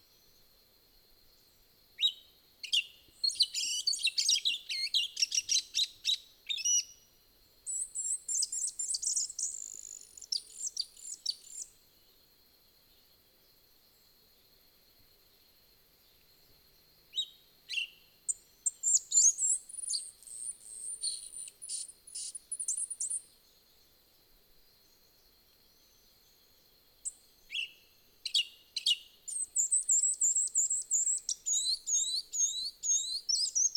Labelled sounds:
Yellow-legged Thrush (Turdus flavipes)
- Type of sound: song